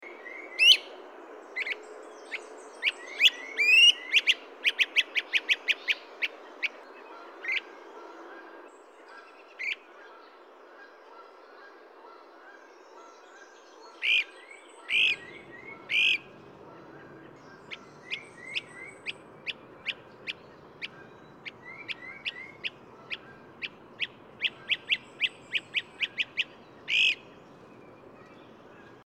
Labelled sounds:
Great Crested Flycatcher (Myiarchus crinitus)
- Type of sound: call, song
- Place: Southaven, DeSoto County, Mississippi, United States
- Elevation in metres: 110
- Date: 2016-05-05 10:00
- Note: heard singing in backyard. bird was prominently perched and singing. no female was apparent. suspect he is on territory